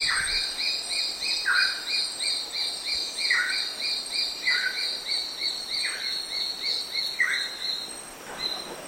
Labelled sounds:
Variable Goshawk (Accipiter hiogaster)
- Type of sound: call
- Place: Yamdena, West Maluku Tenggara, Maluku, Indonesia
- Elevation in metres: 90
- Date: 2014-10-20 09:30